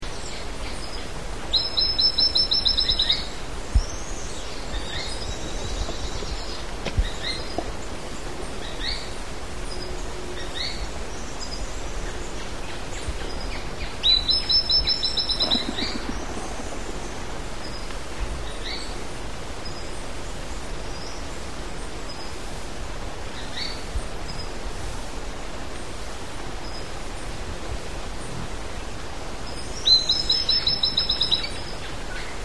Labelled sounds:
Barred Becard (Pachyramphus versicolor)
- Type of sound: song
- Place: Chojña Khota, second lower camp; near Inquisivi, La Paz, Bolivia
- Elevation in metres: 2850
- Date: 1993-12-11 8:00